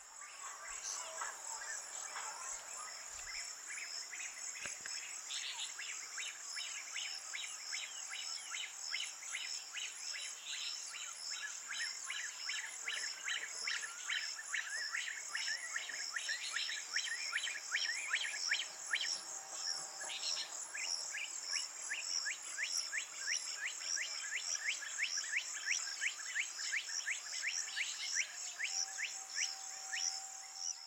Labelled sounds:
Stone Partridge (Ptilopachus petrosus)
- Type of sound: song
- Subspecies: petrosus
- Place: Campement Kangaba, Koulikoro, Mali
- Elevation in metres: 400
- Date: 2016-01-09 18:30
- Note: At least two birds singing, at dusk